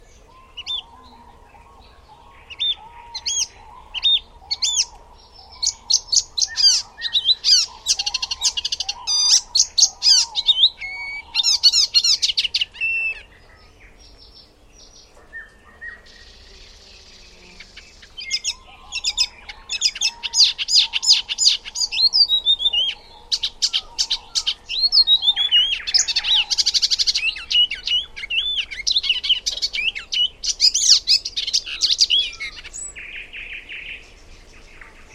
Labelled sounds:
Icterine Warbler (Hippolais icterina)
- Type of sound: song
- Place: Amnö, Trögden, Uppland, Sweden
- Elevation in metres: 20
- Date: 2018-05-28 12:54